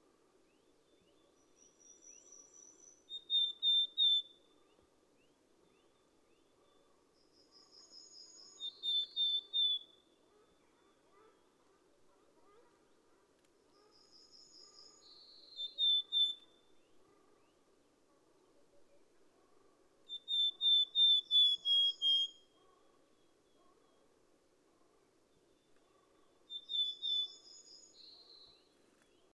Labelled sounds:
Willow Tit (Poecile montanus)
- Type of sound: song